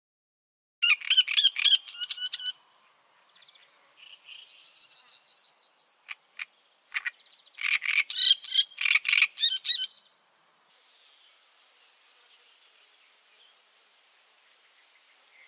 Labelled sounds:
Great Reed Warbler (Acrocephalus arundinaceus)
- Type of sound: song
- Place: Schilfweiher (reed) near Finning, Landsberg/L., Oberbayern, Bayern, Germany
- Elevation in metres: 650
- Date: 2018-06-19 10:34